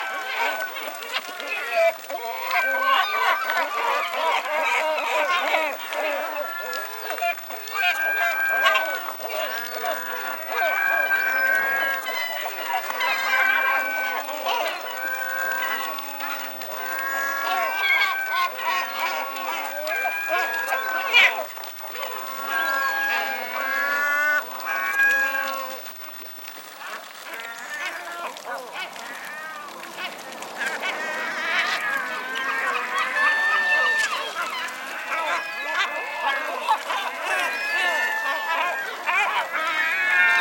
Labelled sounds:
Great Black-backed Gull (Larus marinus)
- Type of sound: call